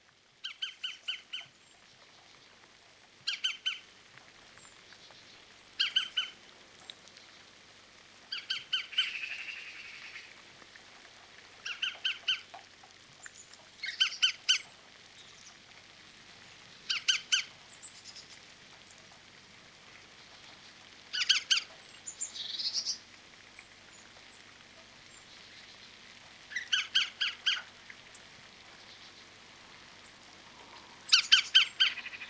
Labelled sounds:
European Green Woodpecker (Picus viridis)
- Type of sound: song, subsong
- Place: Chassey, Côte-d'Or, Bourgogne-Franche-Comté, France
- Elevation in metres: 320
- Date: 2021-01-12 09:50